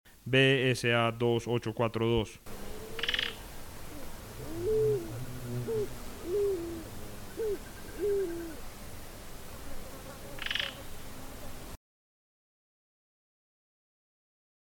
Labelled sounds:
Rufous-crowned Elaenia (Elaenia ruficeps)
- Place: PNN Chiribiquete, cuñaré, Colombia
- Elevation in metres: 350
- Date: 2000-01-11